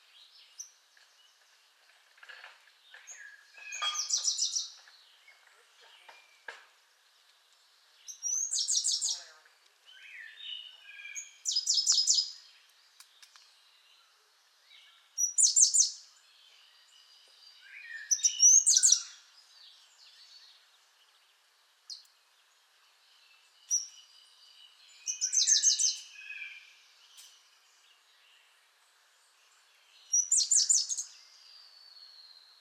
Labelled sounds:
Slate-throated Whitestart (Myioborus miniatus)
- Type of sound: song